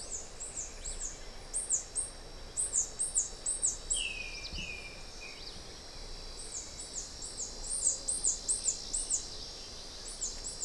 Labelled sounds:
White-chinned Sapphire (Chlorestes cyanus)
- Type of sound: song